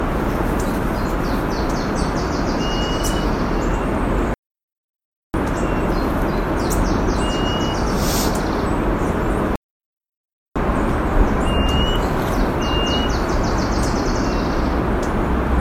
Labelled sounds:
Black-crested Warbler (Myiothlypis nigrocristata)
- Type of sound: song
- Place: Provincia de Napo, Ecuador
- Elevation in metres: 2800
- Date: 2018-07-12 10:00
- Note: I made a recording of some chip like notes from a Scarlet-bellied Mountain-Tanager. When I was processing the recording I noticed this song in the background that I do not recall hearing at the time, probably because I was focused on trying to photograph the mountain-tanager. I am not familiar with birdsong from the area. The song is made up of a series of notes that rise in pitch while speeding up and then start to decrease in pitch while continuing to speed up. In the file that I have uploaded, I have edited it to just include the song in question, separated by inserted silence. In the original recording the first delay between songs was 10 seconds and the second delay was 20 seconds